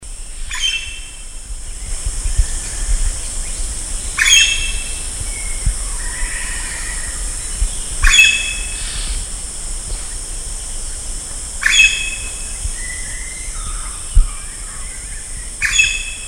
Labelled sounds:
Andaman Woodpecker (Dryocopus hodgei)
- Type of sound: call
- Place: South Andaman Island, India
- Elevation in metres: 50